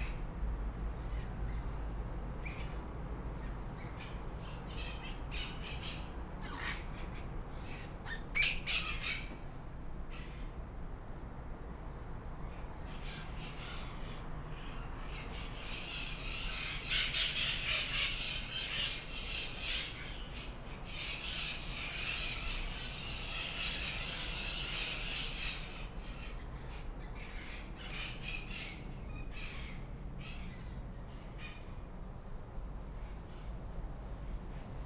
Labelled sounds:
Mitred Parakeet (Psittacara mitratus)